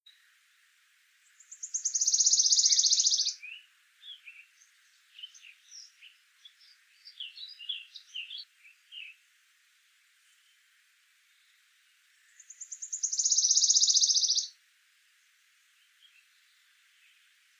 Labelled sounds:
Wood Warbler (Phylloscopus sibilatrix)
- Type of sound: song
- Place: Lage Vuursche, Baarn, Utrecht, Netherlands
- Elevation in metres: 10
- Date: 2013-06-09 15:31